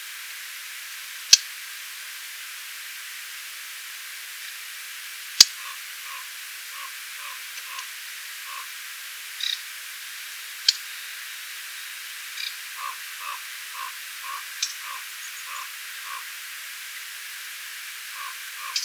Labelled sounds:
Sedge Warbler (Acrocephalus schoenobaenus)
- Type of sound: call
- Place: Tisnes Alderwood, Tromsø, Troms og Finnmark, Norway
- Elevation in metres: 5
- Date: 2021-08-07 06:00